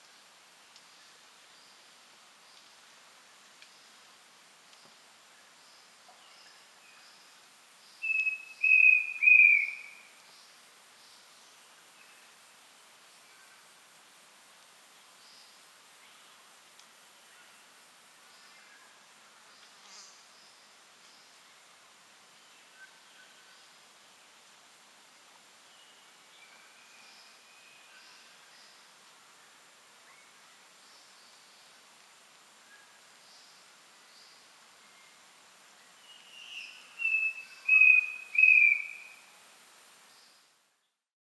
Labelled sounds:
Brush Cuckoo (Cacomantis variolosus)
- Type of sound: song